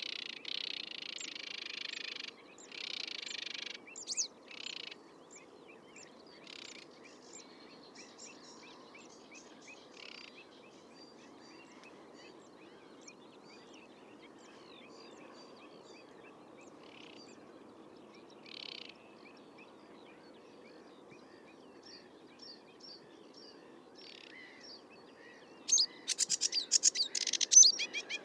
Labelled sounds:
Sedge Warbler (Acrocephalus schoenobaenus)
- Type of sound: song